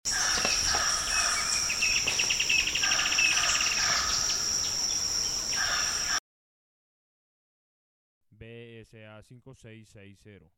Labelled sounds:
Pygmy Antwren (Myrmotherula brachyura)